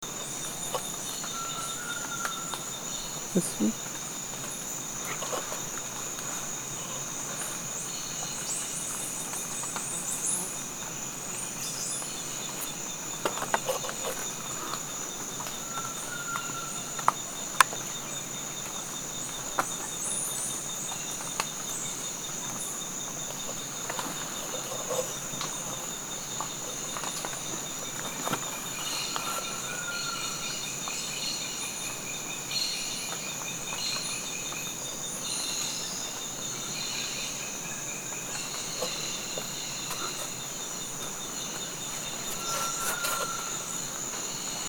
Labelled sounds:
Elusive Antpitta (Grallaria eludens)
- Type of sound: song
- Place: Purus River, Boca do Acre, State of Amazonas, Brazil
- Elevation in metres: 150
- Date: 2015-05-21 06:30